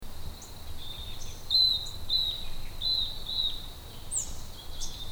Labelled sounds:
Rufous Casiornis (Casiornis rufus)
- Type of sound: call, song
- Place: Três Lagoas, Mato Grosso do Sul, Brazil
- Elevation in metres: 320
- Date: 2012-06-29 06:30
- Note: FNJV 29979 - Casa da Floresta